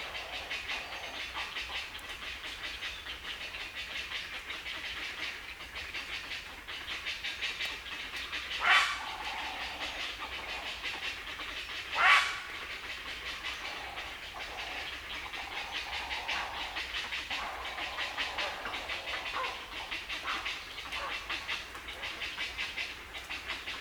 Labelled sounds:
Grey Heron (Ardea cinerea)